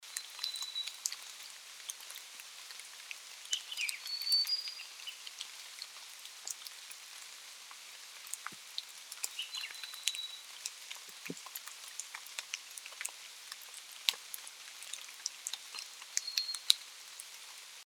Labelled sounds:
Mountain Tailorbird (Phyllergates cucullatus)
- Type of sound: song
- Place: Hong Kong, Tai Po District, New Territories, China
- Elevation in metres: 220
- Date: 2017-06-25 07:23